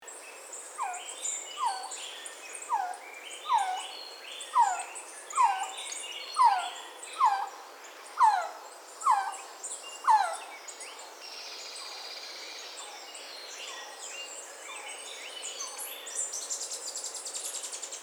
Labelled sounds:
Resplendent Quetzal (Pharomachrus mocinno)
- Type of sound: song
- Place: Sendero Los Quetzales, Chiriqui Province, Panama
- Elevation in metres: 2350
- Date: 2009-03-23 09:30